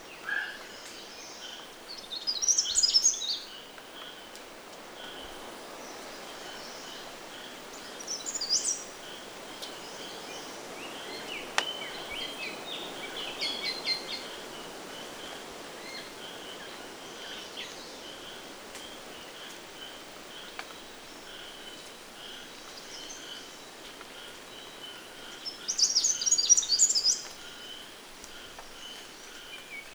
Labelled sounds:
Island Leaf Warbler (Phylloscopus poliocephalus)
- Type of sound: song